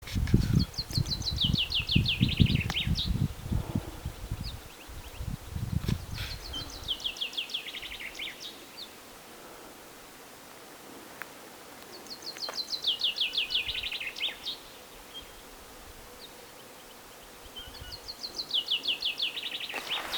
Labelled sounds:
Common Chaffinch (Fringilla coelebs)
- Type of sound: song
- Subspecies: sarda
- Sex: male
- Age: adult
- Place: Korkuteli, Antalya, Turkey
- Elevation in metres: 1900
- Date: 2023-05-09 10:00